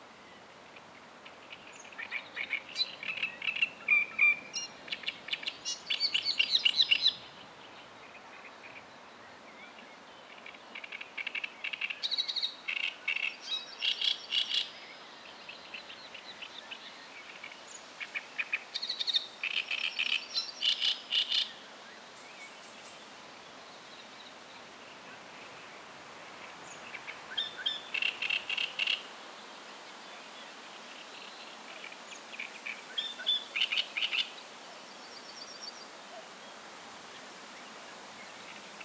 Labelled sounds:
Great Reed Warbler (Acrocephalus arundinaceus)
- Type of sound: song